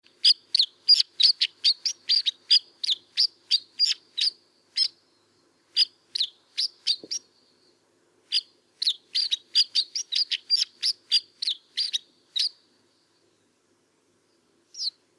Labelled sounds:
White-winged Snowfinch (Montifringilla nivalis)
- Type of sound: song
- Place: Karwendelspitze, Mittenwald, Upper Bavaria, Bavaria, Germany
- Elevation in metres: 2300
- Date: 2014-07-06 06:00